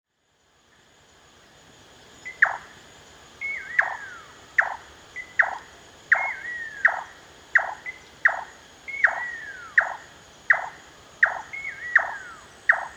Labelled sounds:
Large-tailed Nightjar (Caprimulgus macrurus)
- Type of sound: song
- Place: Cat Tien National Park, Cochinchina, Vietnam
- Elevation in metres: 370